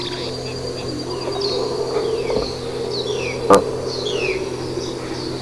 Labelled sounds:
Violaceous Jay (Cyanocorax violaceus)
- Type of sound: call
- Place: La Selva Lodge, Sucumbios/Napo, Ecuador
- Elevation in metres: 230
- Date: 1991-02-10
- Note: Red Howler Monkey in background